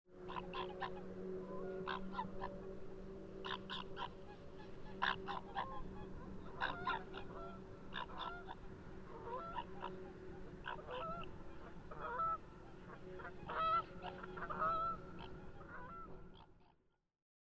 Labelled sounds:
Whooper Swan (Cygnus cygnus)
- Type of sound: aberrant, flight call
- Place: Fladen, Ledskär, Tierp Municipality, Uppsala län, Sweden
- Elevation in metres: 0
- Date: 2020-05-06 21:52